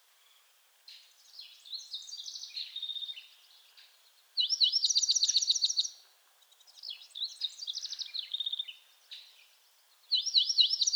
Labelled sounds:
Yellow-eyed Junco (Junco phaeonotus)
- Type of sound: song